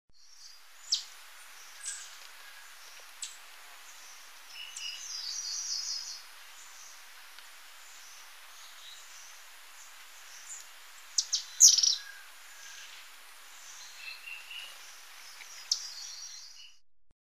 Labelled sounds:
Cinnamon Flycatcher (Pyrrhomyias cinnamomeus)
- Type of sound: call, song, calls
- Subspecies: pyrrhopterus
- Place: Pichincha: Tandayapa ridge 3 km SSW Tandayapa, Ecuador
- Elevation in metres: 2200